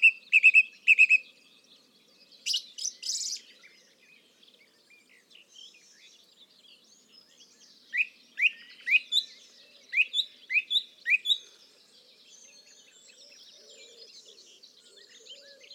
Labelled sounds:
Song Thrush (Turdus philomelos)
- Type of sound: song